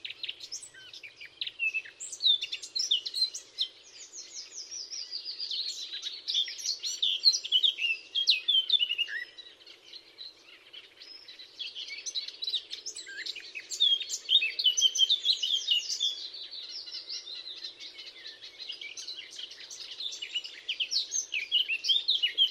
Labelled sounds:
Eurasian Blackcap (Sylvia atricapilla)
- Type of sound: song